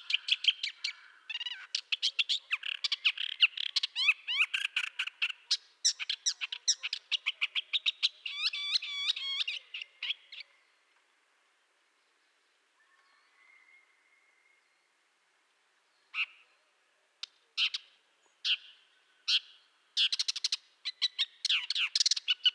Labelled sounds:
Thick-billed Warbler (Arundinax aedon)
- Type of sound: song